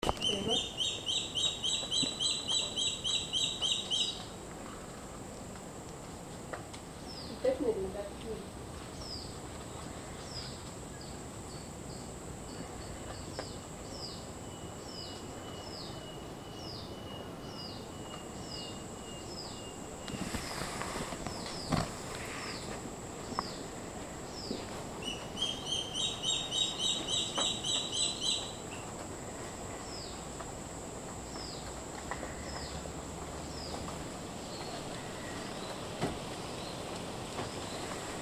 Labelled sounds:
Grey Goshawk (Accipiter novaehollandiae)
- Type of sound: call
- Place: Cassowary House, Kuranda, Queensland, Australia
- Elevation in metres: 360
- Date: 2012-12-23 08:00
- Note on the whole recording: Two birds were hanging around for a couple of weeks, calling constantly and picking off honeyeaters and Musky Rat-Kangaroos from our yard